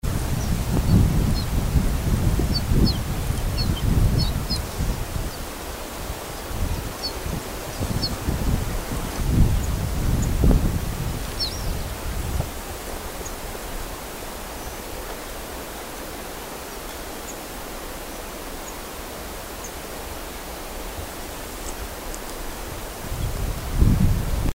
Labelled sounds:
Altai Accentor (Prunella himalayana)
- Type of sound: call
- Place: Cheer Pheasant overlook, Pangot, Uttarakhand, India
- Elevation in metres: 2400
- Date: 2011-03-02